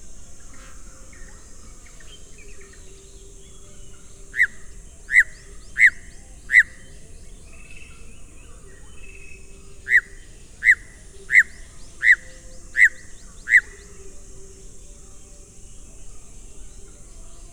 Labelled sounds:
Greater Racket-tailed Drongo (Dicrurus paradiseus)
- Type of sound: call
- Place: Bondla Wildlife Sanctuary, North Goa, Goa, India
- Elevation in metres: 320
- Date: 2011-03-30 07:00